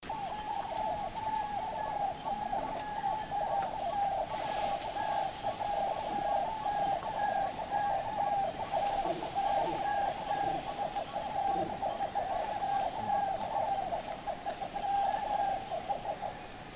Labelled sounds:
Ross's Turaco (Tauraco rossae)
- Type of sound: song
- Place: Cyamudongo Forest, SW Rwanda, Rwanda
- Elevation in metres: 1900
- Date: 2018-01-21 08:30